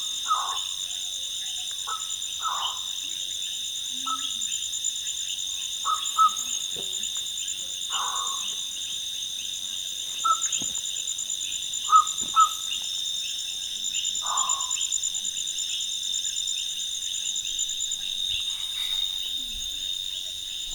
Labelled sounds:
Cebu Hawk-Owl (Ninox rumseyi)
- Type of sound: masl approx call